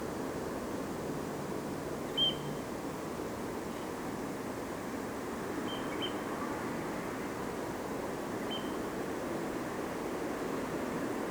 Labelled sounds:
Eurasian Oystercatcher (Haematopus ostralegus)
- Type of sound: call, flight call, nocturnal flight call
- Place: Great Britain (near Winchester), Hampshire, England, United Kingdom
- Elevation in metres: 40
- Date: 2021-03-15 20:02